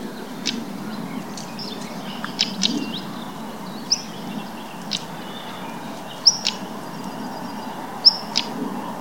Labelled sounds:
European Stonechat (Saxicola rubicola)
- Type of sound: call
- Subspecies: hibernans
- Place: Great Britain (near North Stow), Suffolk, England, United Kingdom
- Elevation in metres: 40
- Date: 2020-06-16 20:30